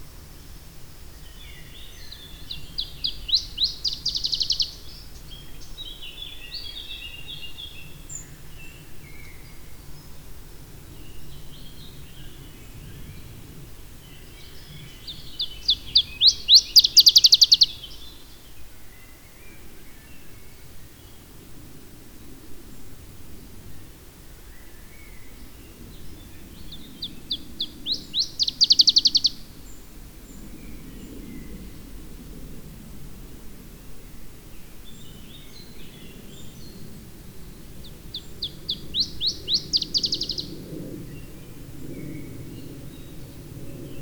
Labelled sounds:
Iberian Chiffchaff (Phylloscopus ibericus)
- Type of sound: song
- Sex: male
- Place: La Celle-les-Bordes, Yvelines, Île-de-France, France
- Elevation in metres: 110
- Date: 2011-05-15 09:30
- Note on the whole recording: over-shooted bird, but territorial during 4 months ; same bird as XC482529